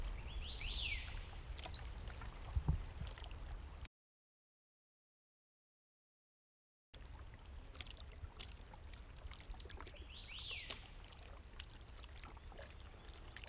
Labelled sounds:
Taiwan Cupwing (Pnoepyga formosana)
- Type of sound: song
- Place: Blue Gate Trail, nr Renai Township, Nantou County, Taiwan
- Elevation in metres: 2200
- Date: 2018-03-04 13:02
- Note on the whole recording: Tascam DR100 MKIII+ Rode NTG3. This is a file combines 5 recordings of the same bird